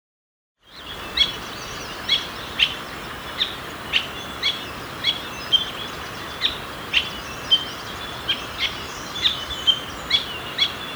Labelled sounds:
Black Bulbul (Hypsipetes leucocephalus)
- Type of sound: call, song
- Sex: female, male
- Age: adult
- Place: Wangdinong camp, north of Zhemgang, Trongsa, Bhutan
- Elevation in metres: 950
- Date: 1994-05-06 06:30
- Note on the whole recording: There are at least two birds vocalizing in Cuts 2 & 3 and I am unsure if I am hearing call notes mixed with song. Grey-hooded Warbler sings throughout all 3 cuts but is most noticeable in Cut 3